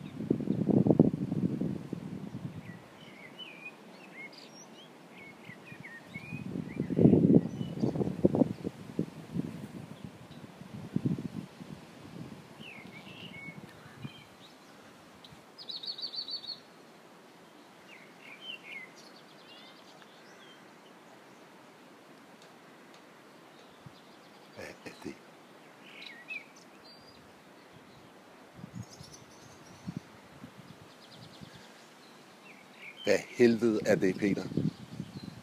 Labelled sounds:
Sulphur-bellied Warbler (Phylloscopus griseolus)
- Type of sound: song
- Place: Christiansø, Ertholmene, Capital Region of Denmark, Denmark
- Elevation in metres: 10
- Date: 2016-05-30 12:00
- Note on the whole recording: The recording is made before we realized what species it was. The initial finders (myself and Peter Lyngs) frustrated comments as to what the hell kind of bird it is can be heard in the end of the recording? Arctic, Eastern Crowned and Pale-legged Warblers are all suggested and rejected